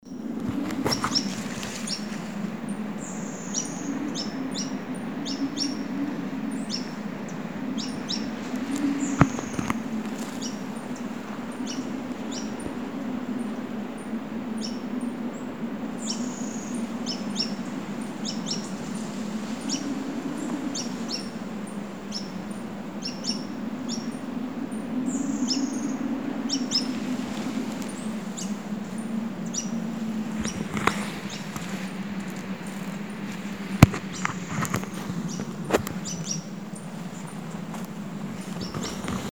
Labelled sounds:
Cinnamon Flycatcher (Pyrrhomyias cinnamomeus)
- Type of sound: call
- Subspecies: assimilis
- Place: Below RNA El Dorado, Sierra de Santa Marta, Magdalena, Colombia
- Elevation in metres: 1800
- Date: 2017-03-27 07:30